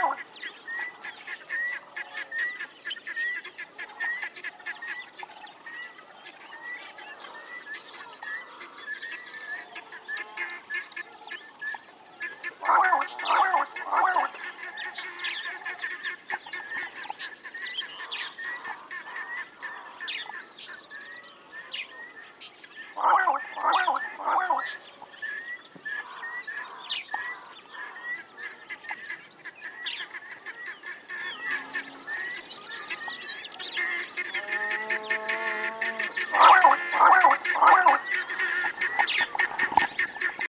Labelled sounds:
Cape Crow (Corvus capensis)
- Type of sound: song